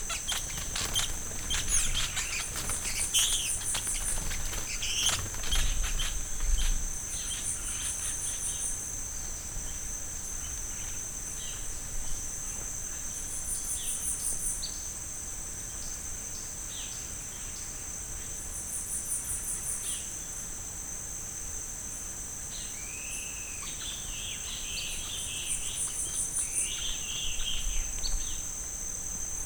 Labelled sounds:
Yellow-bellied Elaenia (Elaenia flavogaster)
- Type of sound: song